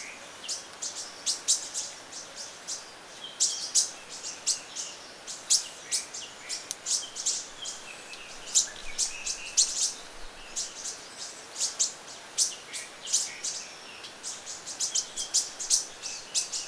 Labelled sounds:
Mrs. Gould's Sunbird (Aethopyga gouldiae)
- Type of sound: call